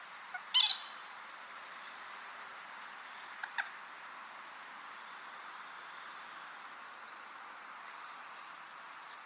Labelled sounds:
Common Moorhen (Gallinula chloropus)
- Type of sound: call
- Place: Genneper Parken, Eindhoven, Noord-Brabant, Netherlands
- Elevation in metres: 20
- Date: 2021-09-28 10:32